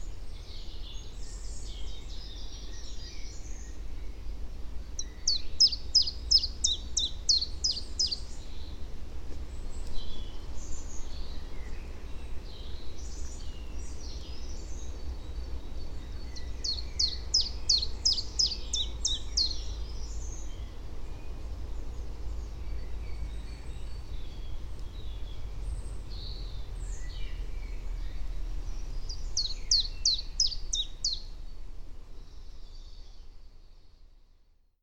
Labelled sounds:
Common Chiffchaff (Phylloscopus collybita)
- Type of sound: song